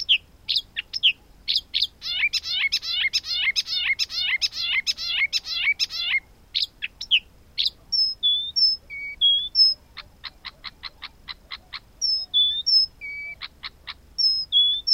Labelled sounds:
Blyth's Reed Warbler (Acrocephalus dumetorum)
- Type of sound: song